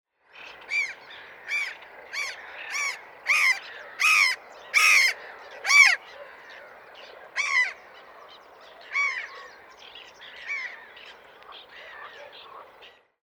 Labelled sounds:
Black-headed Gull (Chroicocephalus ridibundus)
- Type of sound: flight call
- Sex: male
- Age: adult
- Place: Gmina Urszulin, Powiat włodawski, lubelskie, Poland
- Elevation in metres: 170
- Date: 2020-05-02 18:40